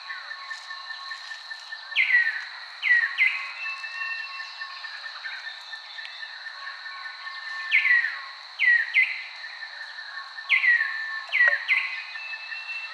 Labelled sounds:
African Emerald Cuckoo (Chrysococcyx cupreus)
- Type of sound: song
- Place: Mainaro, Kibale National Park, Kamwenge, Western Region, Uganda
- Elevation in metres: 1200
- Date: 2011-03-14 08:00